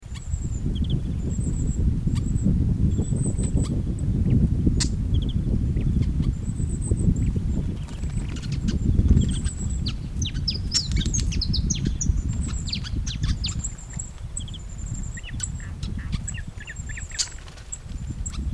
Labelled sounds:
Slender-billed Finch (Xenospingus concolor)
- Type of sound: call, song
- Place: Coya Sur, Chile
- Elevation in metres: 1200
- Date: 2010-12-16 06:30